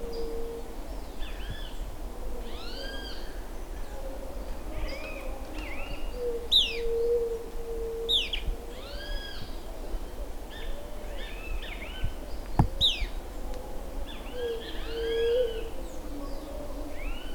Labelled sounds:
Euler's Flycatcher (Lathrotriccus euleri)